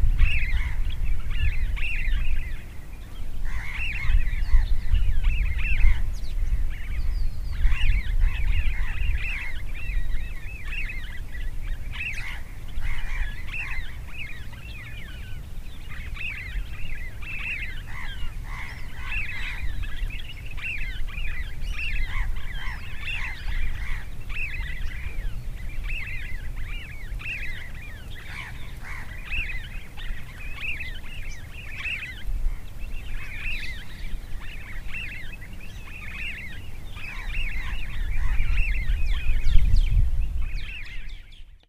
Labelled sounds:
Grey Hypocolius (Hypocolius ampelinus)
- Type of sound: call